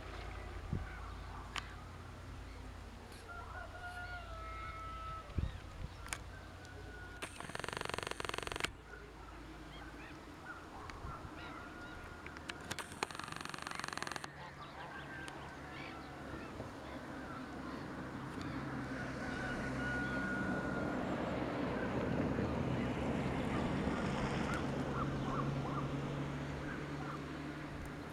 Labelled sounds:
Black-headed Gull (Chroicocephalus ridibundus)